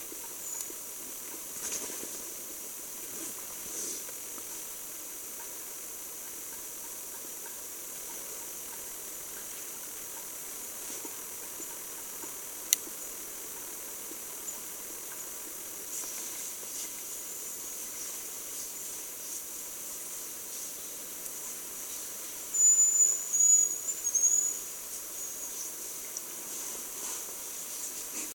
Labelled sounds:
Hazel Grouse (Tetrastes bonasia)